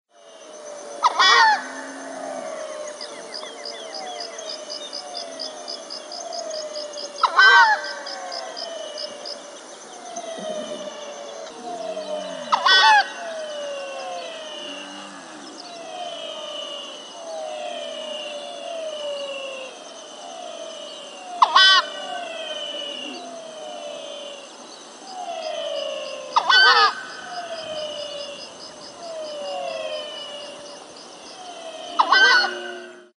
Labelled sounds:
Southern Screamer (Chauna torquata)
- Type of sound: de Junio ? call
- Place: Estancia, Paraguay
- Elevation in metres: 11
- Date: 2000-04-29